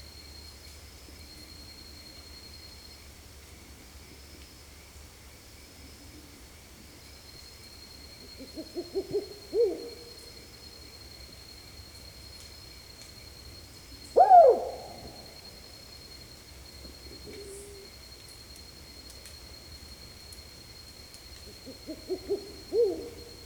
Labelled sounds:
Black-banded Owl (Strix huhula)